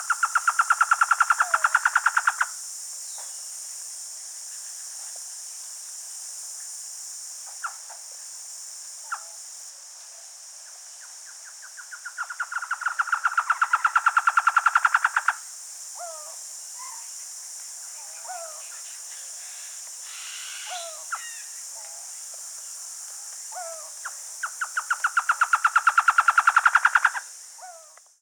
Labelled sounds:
Black-headed Trogon (Trogon melanocephalus)
- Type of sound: call
- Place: La Ensenada Lodge, Puntarenas, Costa Rica
- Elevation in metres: 20
- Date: 2022-04-24 09:30